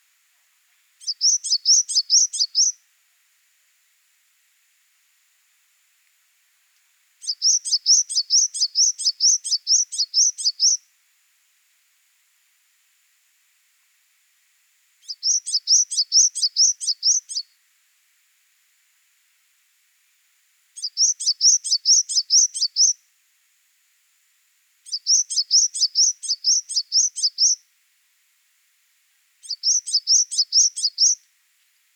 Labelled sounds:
Japanese Tit (Parus minor)
- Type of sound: song